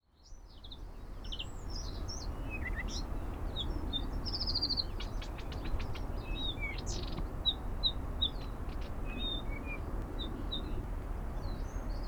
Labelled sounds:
Blyth's Reed Warbler (Acrocephalus dumetorum)
- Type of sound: song
- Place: Kilnsea, East Riding of Yorkshire, England, United Kingdom
- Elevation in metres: 0
- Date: 2022-06-15 19:00